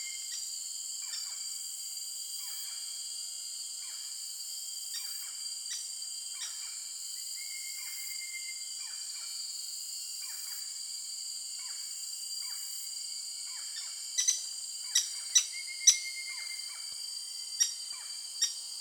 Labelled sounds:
Maroon Woodpecker (Blythipicus rubiginosus)
- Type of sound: call
- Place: Lenggor, Mersing District (near Kahang), Johor, Malaysia
- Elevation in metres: 60
- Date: 2023-04-30 11:28